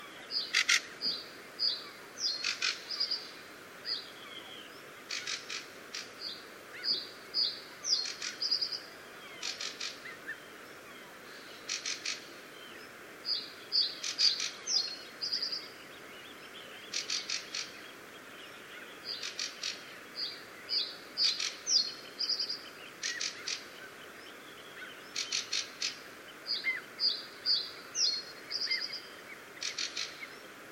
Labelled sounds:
Fieldfare (Turdus pilaris)
- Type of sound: alarm call, call, roding call
- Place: Straumsbukta SNI, Norway
- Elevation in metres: 10
- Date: 2013-06-02 18:00
- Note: H4n Telinga Stereo